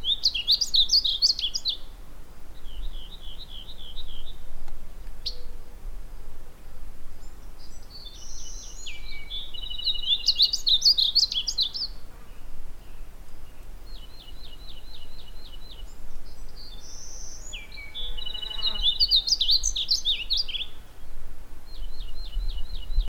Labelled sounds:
Painted Bunting (Passerina ciris)